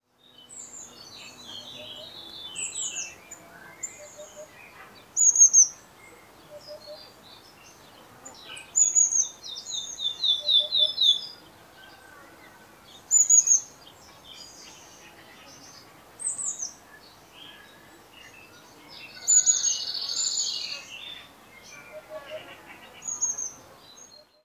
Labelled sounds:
Long-tailed Tit (Aegithalos caudatus)
- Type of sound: call
- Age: adult
- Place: Acquapendente, Province of Viterbo, Lazio, Italy
- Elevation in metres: 400
- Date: 2023-06-13 11:30